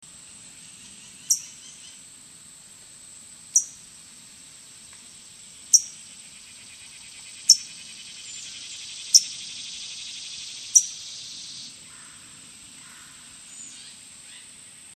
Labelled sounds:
Prothonotary Warbler (Protonotaria citrea)
- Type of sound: call
- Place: Congaree NP, SC, United States
- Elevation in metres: 30
- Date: 2006-07-28 10:30